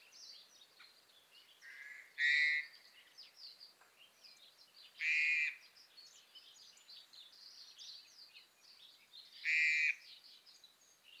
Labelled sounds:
Black-collared Starling (Gracupica nigricollis)